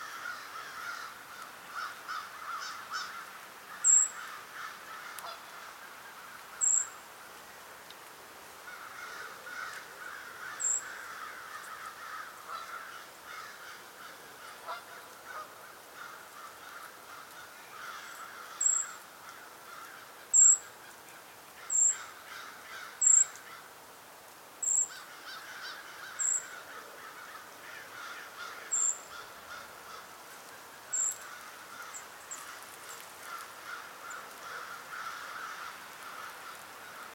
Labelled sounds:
Brown Creeper (Certhia americana)
- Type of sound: call